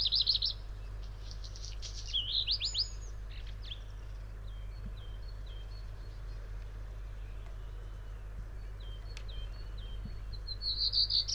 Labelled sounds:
Black Redstart (Phoenicurus ochruros)
- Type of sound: song